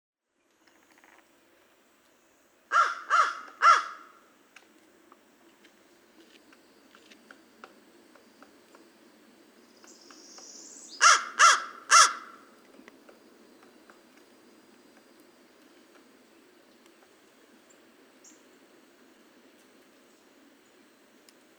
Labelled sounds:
American Crow (Corvus brachyrhynchos)
- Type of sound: call
- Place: Three Lakes WMA, near Lake Marian, Osceola County, Florida, United States
- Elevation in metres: 20
- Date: 2014-04-22 11:55
- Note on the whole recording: pair in oaks. only one calling